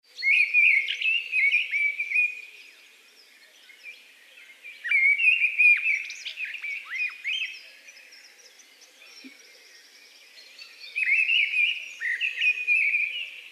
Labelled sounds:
Mistle Thrush (Turdus viscivorus)
- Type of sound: song
- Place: Ähijärve, Antsla Parish, Võru maakond, Estonia
- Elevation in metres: 80
- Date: 2018-05-07 06:21
- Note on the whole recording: Part 2 of 2. Continuation of XC421594 Background species are for the two combined, although there is not much difference. Also the sounds of preening Black Stork on nest. Recorded from webcam Black stork (Must-Toonekurg), Karula National Park, Estonia